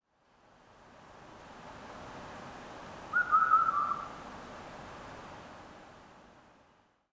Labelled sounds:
Indian Cuckoo (Cuculus micropterus)
- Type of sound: dawn song, song
- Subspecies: micropterus
- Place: Tianlin Community, Shanghai, China
- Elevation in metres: 10
- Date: 2023-06-14 03:44